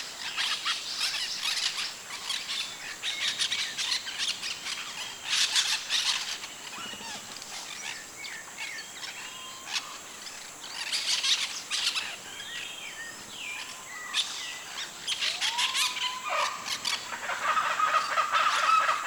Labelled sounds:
Brown-throated Parakeet (Eupsittula pertinax)
- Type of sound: song